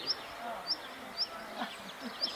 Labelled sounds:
Black Redstart (Phoenicurus ochruros)
- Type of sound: alarm call, call
- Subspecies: gibraltariensis
- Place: Rodersdorf, Dorneck, Solothurn, Switzerland
- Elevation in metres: 360
- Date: 2021-04-02 14:00
- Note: female type